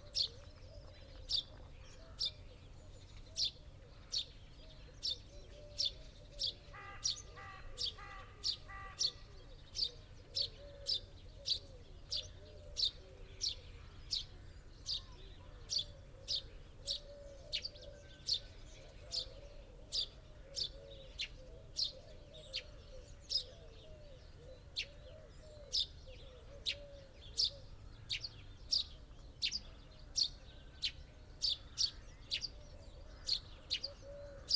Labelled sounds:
Eurasian Tree Sparrow (Passer montanus)
- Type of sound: call